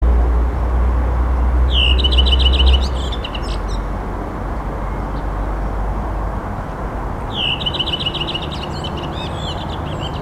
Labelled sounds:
Redwing (Turdus iliacus)
- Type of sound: song
- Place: Yakutsk, Gorod Yakutsk, Саха /Якутия/ Републиц, Russian Federation
- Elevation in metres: 100
- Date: 2021-06-02 21:00